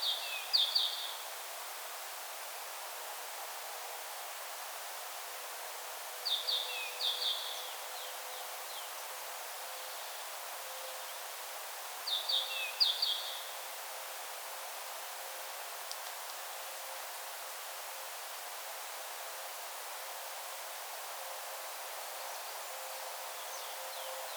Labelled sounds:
Great Tit (Parus major)
- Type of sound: song